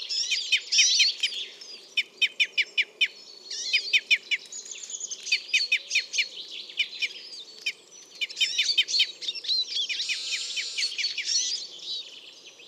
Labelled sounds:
Red Crossbill (Loxia curvirostra)